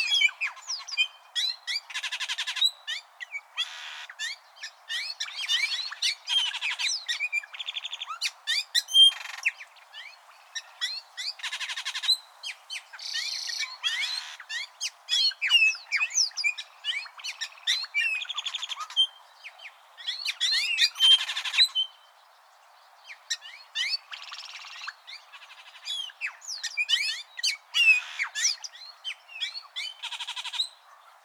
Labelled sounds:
Austral Blackbird (Curaeus curaeus)
- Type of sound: song